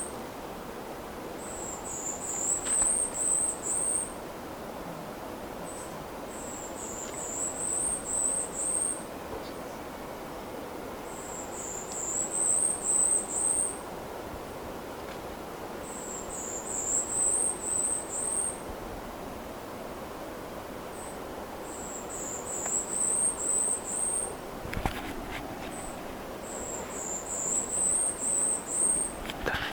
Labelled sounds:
Tanager Finch (Oreothraupis arremonops)
- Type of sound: song